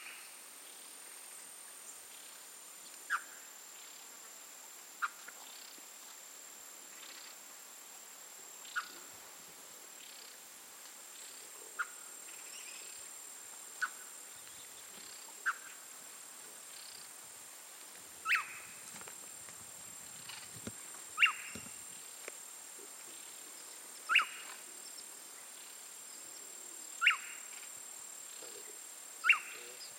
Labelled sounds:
Blue Mockingbird (Melanotis caerulescens)
- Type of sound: call